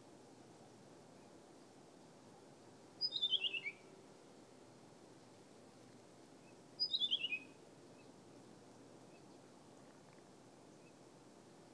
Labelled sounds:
Blyth's Reed Warbler (Acrocephalus dumetorum)
- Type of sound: song